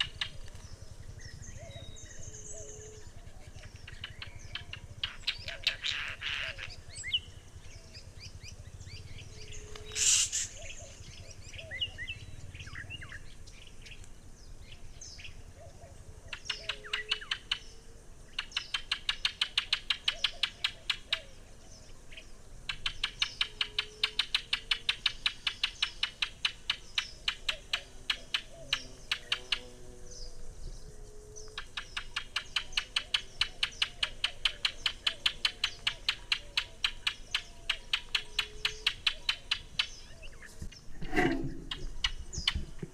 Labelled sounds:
Cactus Wren (Campylorhynchus brunneicapillus)
- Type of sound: call